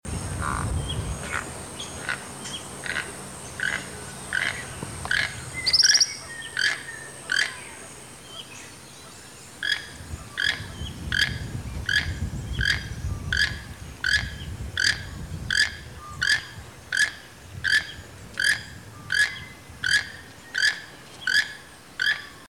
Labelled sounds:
Keel-billed Toucan (Ramphastos sulfuratus)
- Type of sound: call
- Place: Canopy Tower, Panama
- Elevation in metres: 240
- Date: 2002-08-02